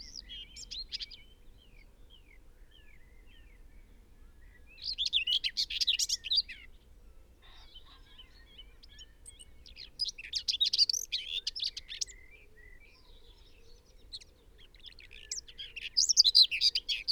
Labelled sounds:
Common Whitethroat (Curruca communis)
- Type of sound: song